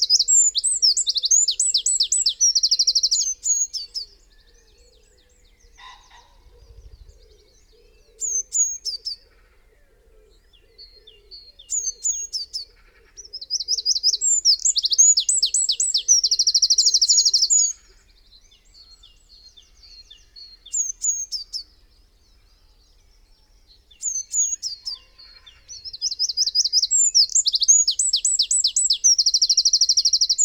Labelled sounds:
Eurasian Wren (Troglodytes troglodytes)